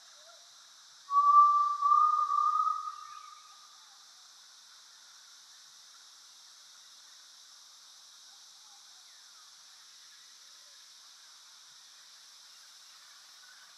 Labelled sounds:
Undulated Tinamou (Crypturellus undulatus)
- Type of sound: song